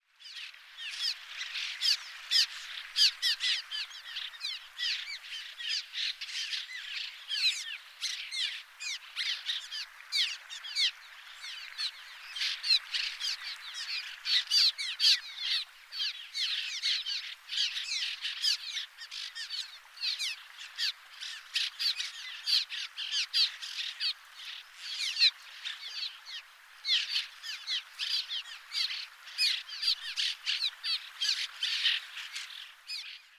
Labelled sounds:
American Cliff Swallow (Petrochelidon pyrrhonota)
- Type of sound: call
- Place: Waterton River, Waterton NP, Alberta, Canada
- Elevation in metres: 1275
- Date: 2007-06-26 14:00
- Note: colony of 80-100 birds nesting under bridge over the river